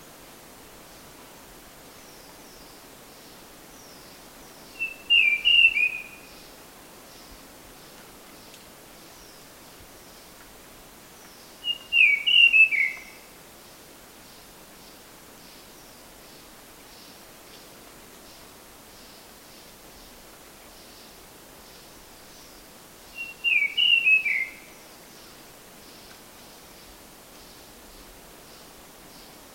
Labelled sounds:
Olive-flanked Ground Robin (Cossypha anomala)
- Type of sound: song